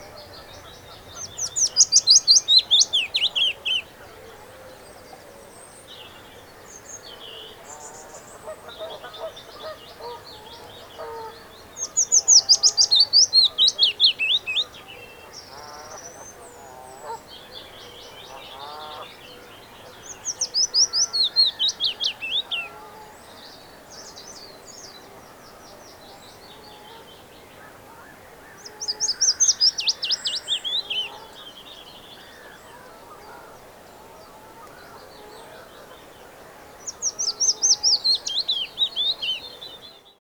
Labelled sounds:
Willow Warbler (Phylloscopus trochilus)
- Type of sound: song